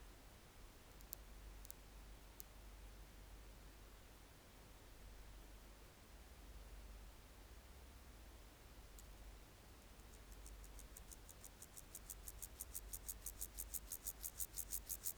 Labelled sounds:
Reissinger's Grasshopper (Chorthippus reissingeri)
- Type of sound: calling song
- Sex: male
- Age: adult
- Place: (Extremadura - Cáceres); Collado del Pozo de la Nieve, 2016-06-26 loc 3, Spain
- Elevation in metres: 1318
- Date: 2016-07-29 13:29
- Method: studio recording